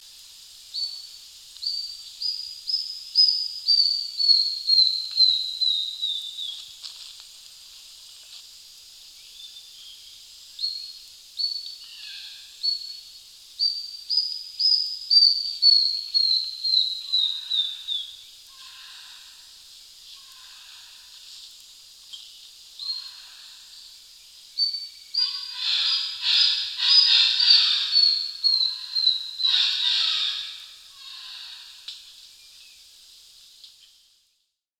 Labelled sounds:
Cinnamon Neopipo (Neopipo cinnamomea)
- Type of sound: song
- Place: Moises trail, Sao Gabriel da Cachoeira, Amazonas, Brazil
- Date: 2006-07-23 08:00
- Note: ID certainty 100%. (Archiv. tape 393 side B track 20 seq. A)